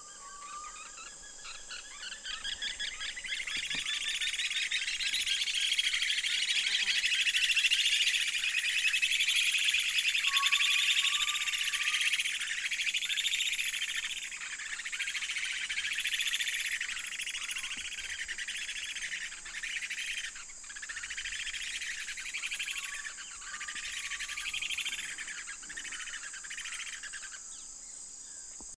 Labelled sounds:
Purus Jacamar (Galbalcyrhynchus purusianus)
- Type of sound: song